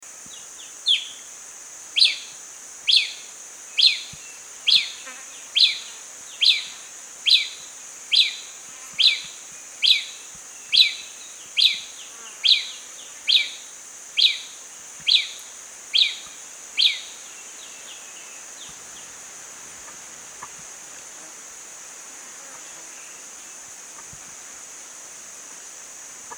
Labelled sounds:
Least Honeyguide (Indicator exilis)
- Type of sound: call
- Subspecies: exilis
- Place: Kalakpa Forest, Ghana
- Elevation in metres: 70
- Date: 2016-04-18